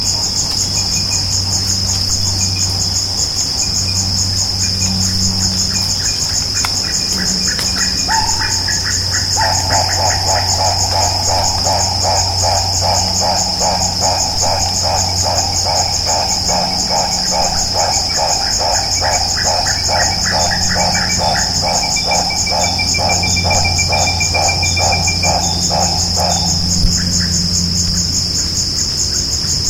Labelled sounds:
Yellow-billed Turaco (Tauraco macrorhynchus)
- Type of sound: song
- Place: Parc National du Banco, Ivory Coast
- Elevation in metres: 30
- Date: 2014-11-07 09:00
- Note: First a distant call, then a nearby bird answering. A sequence longer than usual